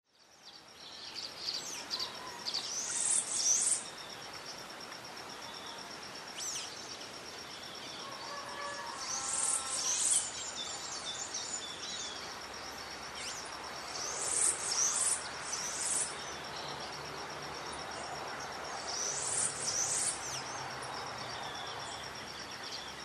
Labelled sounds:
Bananaquit (Coereba flaveola)
- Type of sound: song
- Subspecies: intermedia
- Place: Sucúa, Morona Santiago, Ecuador
- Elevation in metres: 850
- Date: 2018-09-22 06:30